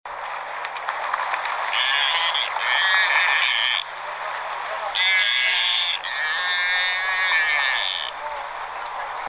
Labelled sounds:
Salvin's Albatross (Thalassarche salvini)
- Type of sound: big flock feeding alongside boat
- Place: Bounty Island, offshore, New Zealand
- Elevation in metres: 0
- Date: 2000-12-03 11:00